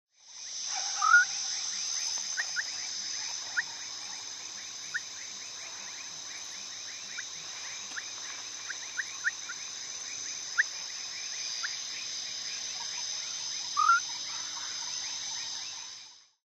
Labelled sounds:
Least Nighthawk (Chordeiles pusillus)
- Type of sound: call
- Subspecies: esmeraldae
- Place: Sabanitas, Inirida, Guainia, Colombia
- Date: 2021-11-22 18:30